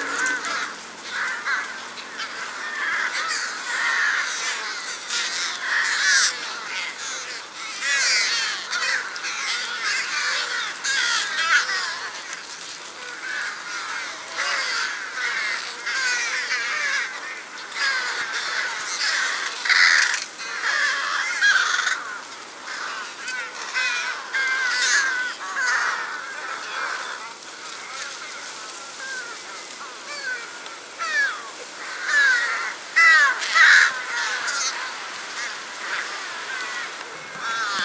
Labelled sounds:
American Crow (Corvus brachyrhynchos)
- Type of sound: call